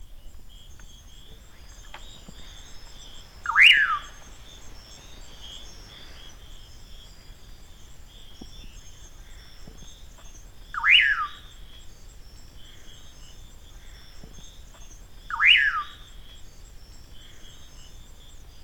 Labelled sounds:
Pauraque (Nyctidromus albicollis)
- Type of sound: song
- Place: Morrocoy NP, Falcon, Venezuela
- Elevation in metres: 0
- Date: 1997-02-02 06:00
- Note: ID certainty 100%. (Archiv. tape 52 side B track 11 seq. A)